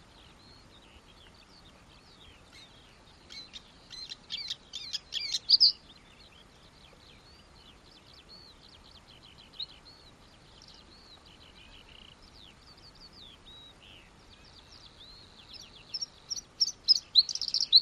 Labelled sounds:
Bluethroat (Luscinia svecica)
- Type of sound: song